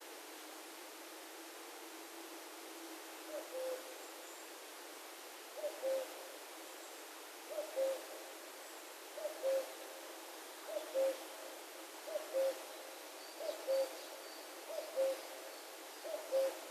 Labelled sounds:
Common Cuckoo (Cuculus canorus)
- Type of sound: song
- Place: East of awo-Senioren Haunstetten - near Augsburg, Germany
- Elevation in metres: 500
- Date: 2015-06-11 05:30